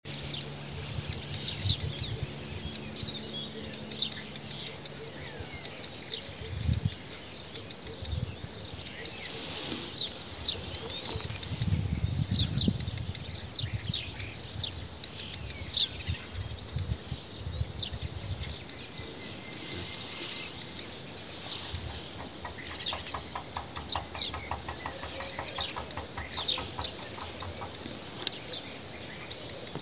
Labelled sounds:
Black Redstart (Phoenicurus ochruros)
- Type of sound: call
- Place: Cuenca Alta del Manzanares (near Soto del Real), Madrid, Comunidad de Madrid, Spain
- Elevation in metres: 1100
- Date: 2020-05-24 8:39
- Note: Grabado en Urbanización. Grabación amplificada